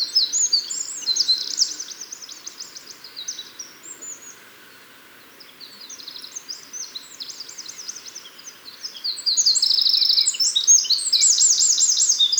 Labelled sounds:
Eurasian Wren (Troglodytes troglodytes)
- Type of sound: song